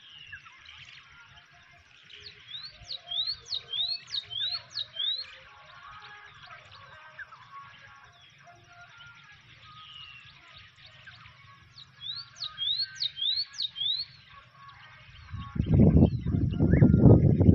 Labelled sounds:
Golden-breasted Bunting (Emberiza flaviventris)
- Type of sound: song